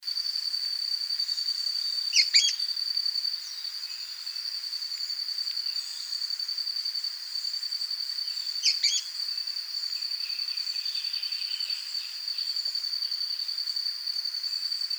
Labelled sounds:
Sooty-fronted Spinetail (Synallaxis frontalis)
- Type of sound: song
- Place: RPPN Serra Bonita, Camacan, BA, Brazil
- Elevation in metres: 850
- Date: 1999-04-30 06:30